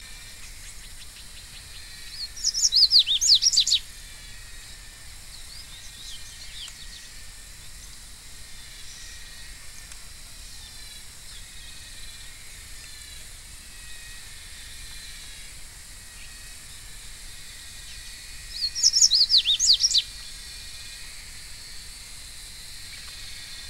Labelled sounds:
Yellow-bellied Seedeater (Sporophila nigricollis)
- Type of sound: song
- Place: Boa Nova humid area, Bahia, Brazil
- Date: 2004-02-06 10:00
- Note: ID certainty 100%. (Archiv. tape 309 side A track 18 seq. A)